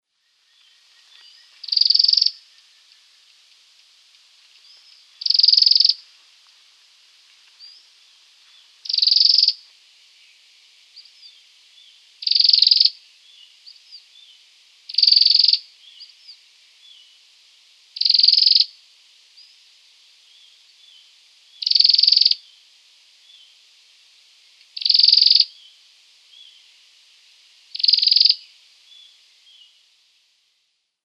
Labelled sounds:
Thorn-tailed Rayadito (Aphrastura spinicauda)
- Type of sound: song
- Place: PN Lago Puelo, Chubut, Argentina